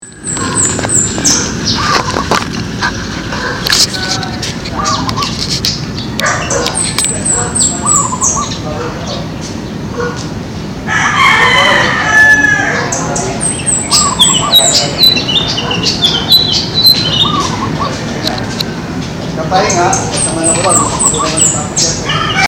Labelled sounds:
Red-keeled Flowerpecker (Dicaeum australe)
- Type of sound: call
- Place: La Loma Catholic Cemetery, Caloocan City, Metro Manila, Philippines
- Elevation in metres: 20
- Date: 2014-03-12 06:00
- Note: Frequents the crown of a flowering mango tree